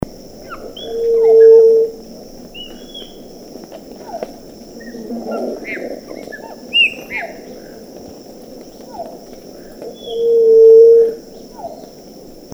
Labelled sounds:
White-tipped Dove (Leptotila verreauxi)
- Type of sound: canto
- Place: Área 8 - Consultoria Terracal, Guadalupe-PI, Piauí, Brazil
- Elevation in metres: 140
- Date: 2015-03-20 06:05